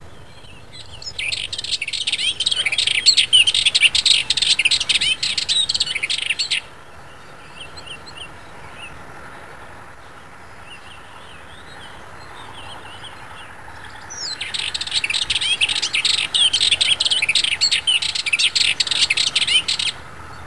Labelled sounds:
Sardinian Warbler (Curruca melanocephala)
- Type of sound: song
- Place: Le Mandorlaie, Scansano, Grosseto, Italy
- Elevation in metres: 250
- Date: 2007-04-12 08:00